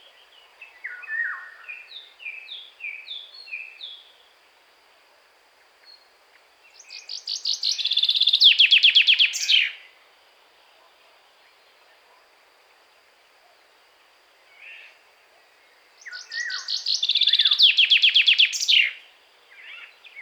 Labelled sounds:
Common Chaffinch (Fringilla coelebs)
- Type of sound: song